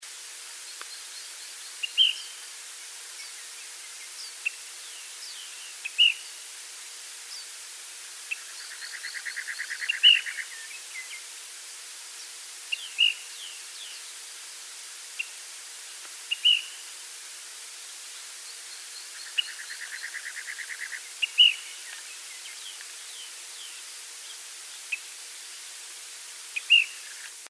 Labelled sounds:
Ash-throated Flycatcher (Myiarchus cinerascens)
- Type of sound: call
- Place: San Simon, Cochise, Arizona, United States
- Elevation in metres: 1400
- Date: 1990-07-04
- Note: Natural daytime song from an individual in desert thorn-scrub